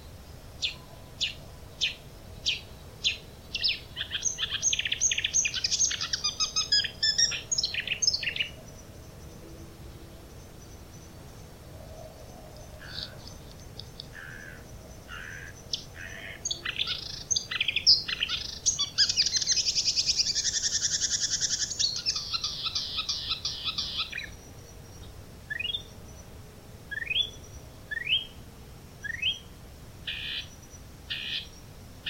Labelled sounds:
Marsh Warbler (Acrocephalus palustris)
- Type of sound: song